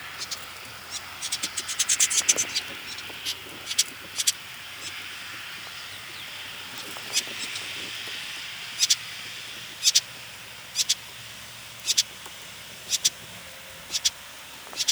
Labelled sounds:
Common Whitethroat (Curruca communis)
- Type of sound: begging call
- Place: Kandiküla, Tartu City, Tartu maakond, Estonia
- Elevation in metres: 60
- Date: 2020-07-05 05:00